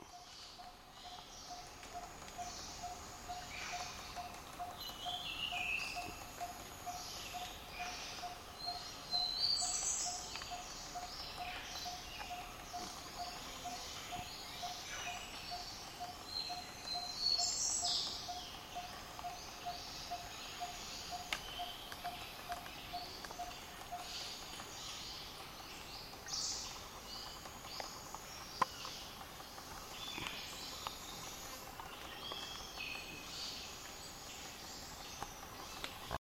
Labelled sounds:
Malabar Barbet (Psilopogon malabaricus)
- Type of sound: song
- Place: Ernakulam, Kerala, India
- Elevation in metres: 460
- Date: 2009-12-15 09:30